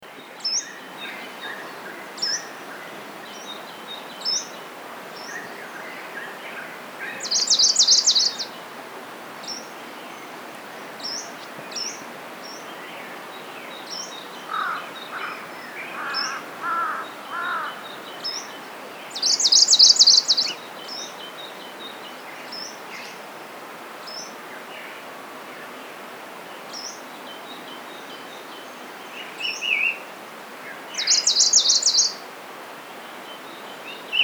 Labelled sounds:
Sichuan Leaf Warbler (Phylloscopus forresti)
- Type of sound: call
- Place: Baxi Forest, nr RuoErGai, Sichuan, China
- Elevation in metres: 3500
- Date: 2013-06-03 07:37